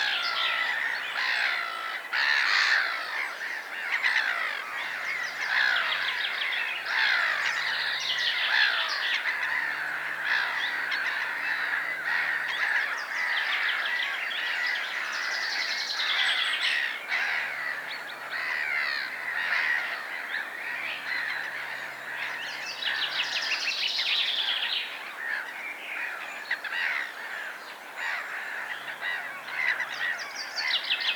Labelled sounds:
Black-headed Gull (Chroicocephalus ridibundus)
- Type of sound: call